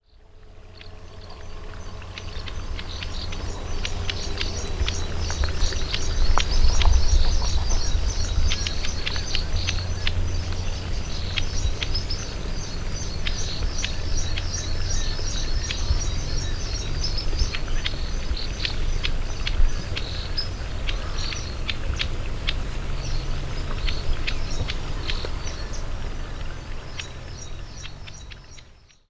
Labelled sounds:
Bluethroat (Luscinia svecica)
- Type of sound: call
- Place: Emek HaMayanot (near Kfar Ruppin), Yizrael, North District, Israel
- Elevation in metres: -250
- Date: 2023-01-20 07:30
- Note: At least one bird calling from low scrub type habitat towards the NE most corner of the fishponds - inside the fenced complex